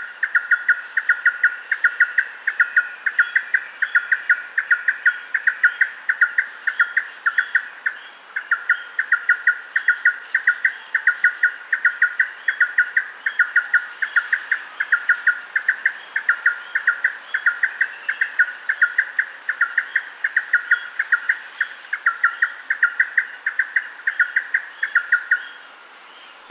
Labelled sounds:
Moustached Tinkerbird (Pogoniulus leucomystax)
- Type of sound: song